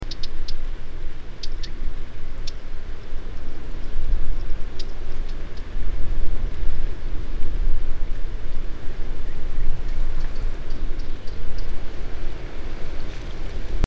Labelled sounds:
Upcher's Warbler (Hippolais languida)
- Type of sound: Call
- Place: Isikli, SE Turkey N 36 13' 56'' E 33 41' 17'', Turkey
- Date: 2002-06-18 10:35